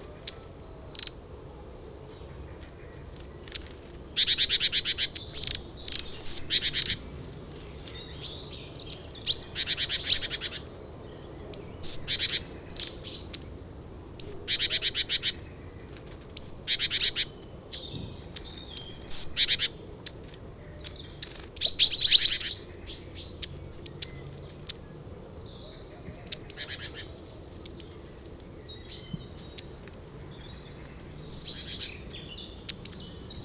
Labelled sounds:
Long-tailed Tit (Aegithalos caudatus)
- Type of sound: call